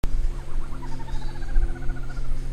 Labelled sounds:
White-tailed Trogon (Trogon chionurus)
- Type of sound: song
- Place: San Francisco, Antioquia (Reserva Río Claro), Colombia
- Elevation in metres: 320
- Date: 2019-01-30 12:00
- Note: Male singing 1.5m above the ground. Female nearby